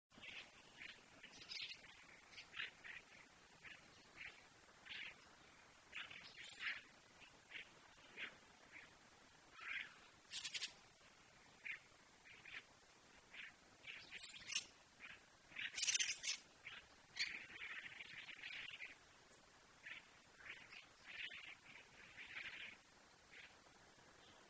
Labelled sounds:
Common Starling (Sturnus vulgaris)
- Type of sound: call, song
- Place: Poitiers, Vienne, Nouvelle-Aquitaine, France
- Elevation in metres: 110
- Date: 2020-11-26 15:30
- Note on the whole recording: Several starlings perched on electric wires along the street